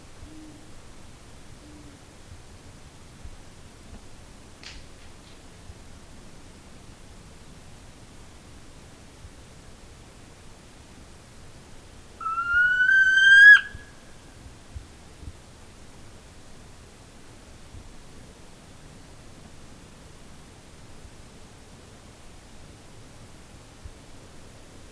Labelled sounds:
Northern Saw-whet Owl (Aegolius acadicus)